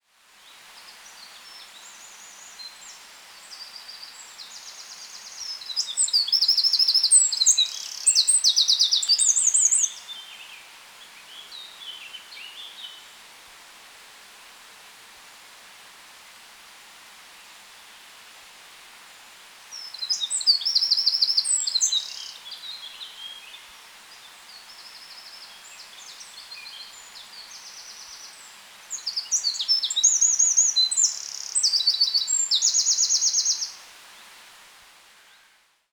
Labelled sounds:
Eurasian Wren (Troglodytes troglodytes)
- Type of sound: song
- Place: Tobel, Schlins, Vorarlberg, Austria
- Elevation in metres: 550
- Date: 2021-06-20 08:30
- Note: ZOOM H4n Pro, amplified 5x + highpass filter 1000Hz 6dB (Audacity), Individuum 1